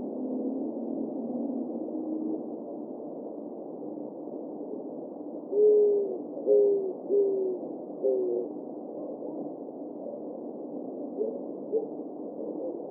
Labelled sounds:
Eared Dove (Zenaida auriculata)
- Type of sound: song